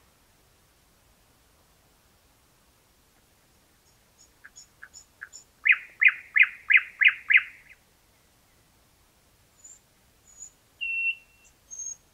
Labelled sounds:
Thrush Nightingale (Luscinia luscinia)
- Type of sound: song